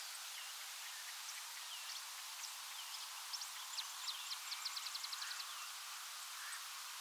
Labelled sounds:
Botteri's Sparrow (Peucaea botterii)
- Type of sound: song
- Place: near Huachuca City, Cochise County, Arizona, United States
- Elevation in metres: 1400
- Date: 2015-09-08 06:00
- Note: Arid scrub vegetation